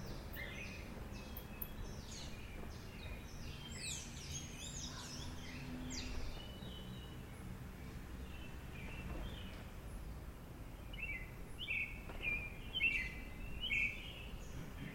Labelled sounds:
Black-billed Thrush (Turdus ignobilis)
- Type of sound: dawn song